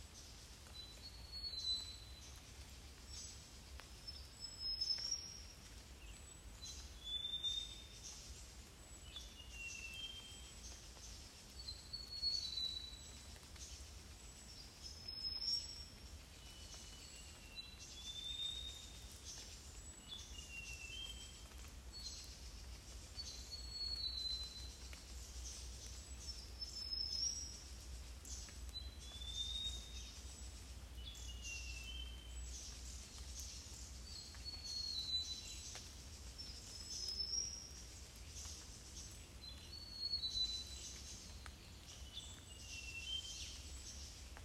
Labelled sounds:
Mountain Tailorbird (Phyllergates cucullatus)
- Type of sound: song
- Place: Laifengshan National Forest Park, Tengchong, Yunnan, China
- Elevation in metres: 1800
- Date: 2022-05-15 16:18